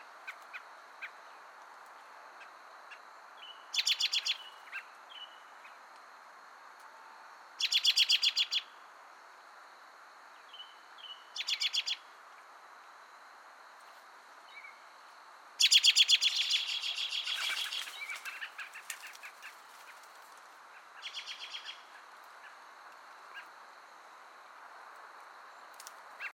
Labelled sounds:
American Robin (Turdus migratorius)